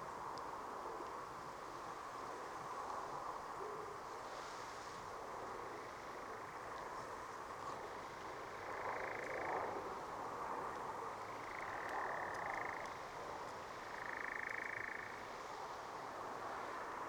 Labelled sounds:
European Nightjar (Caprimulgus europaeus)